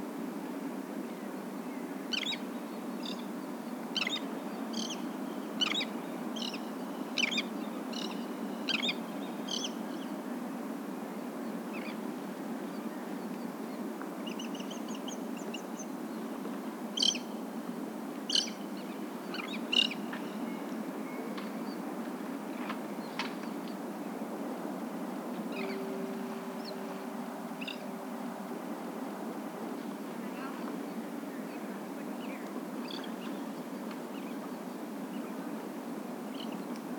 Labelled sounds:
Elegant Tern (Thalasseus elegans)
- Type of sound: call